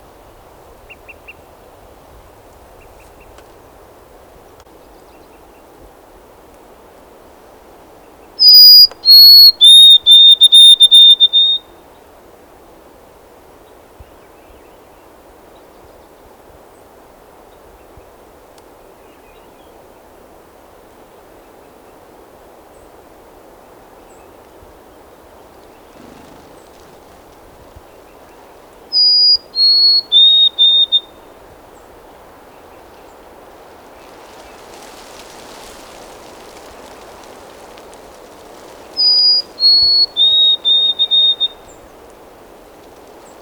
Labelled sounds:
White-throated Sparrow (Zonotrichia albicollis)
- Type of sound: song